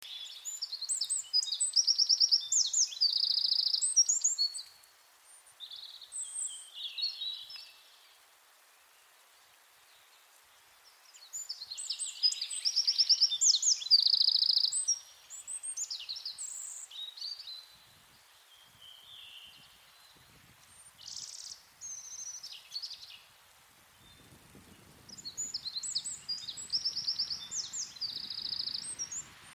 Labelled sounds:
Eurasian Wren (Troglodytes troglodytes)
- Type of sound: song
- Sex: male
- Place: Kopparnäs, Inkoo, Uusimaa, Finland
- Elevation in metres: 10
- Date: 2015-05-01 12:27